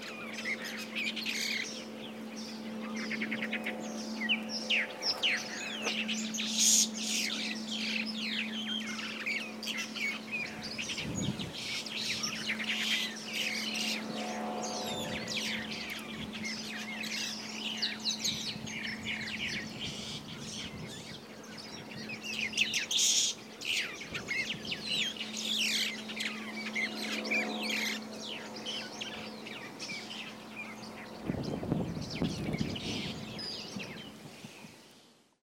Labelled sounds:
Peruvian Meadowlark (Leistes bellicosus)